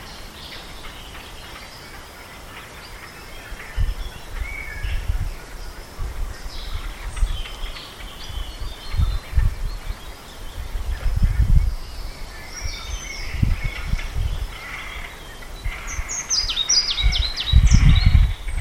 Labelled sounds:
European Pied Flycatcher (Ficedula hypoleuca)
- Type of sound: song